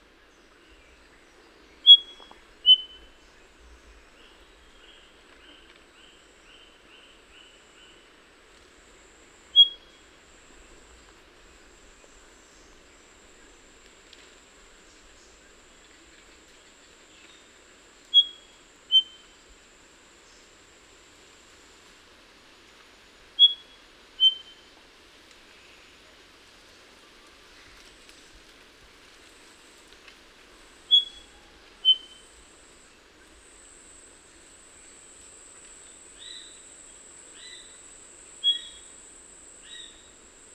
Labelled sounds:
Grey Whistler (Pachycephala simplex)
- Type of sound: song